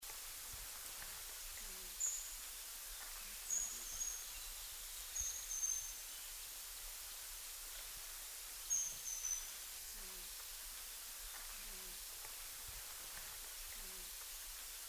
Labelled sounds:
African Dwarf Kingfisher (Ispidina lecontei)
- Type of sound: call, flight call
- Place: Budongo Forest, Uganda
- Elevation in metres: 1100
- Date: 2015-03-13 09:46
- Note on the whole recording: One adult calling from different conspicuous perches 1-2 meters from the ground at forest edge. Habitat: secondary evergreen forest